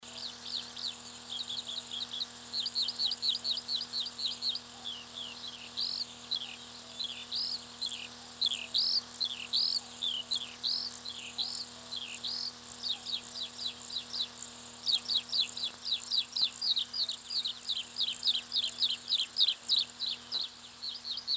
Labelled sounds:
Eurasian Skylark (Alauda arvensis)
- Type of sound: song
- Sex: male
- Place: Ekhirit-Bulagatsky District, Irkutskaya oblast', Russian Federation
- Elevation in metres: 500
- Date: 1993-06-27 14:00